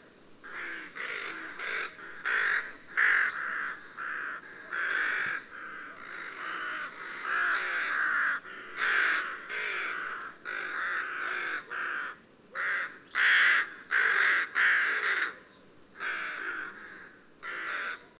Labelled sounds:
Rook (Corvus frugilegus)
- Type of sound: call